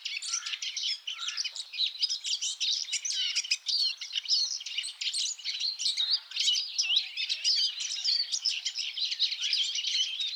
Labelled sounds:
Eurasian Siskin (Spinus spinus)